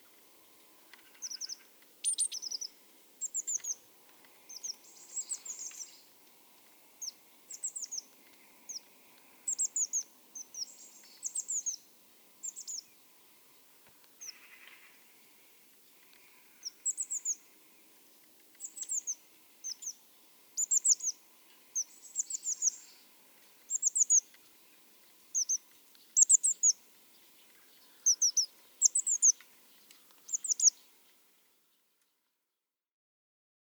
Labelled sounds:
Eurasian Blue Tit (Cyanistes caeruleus)
- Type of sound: song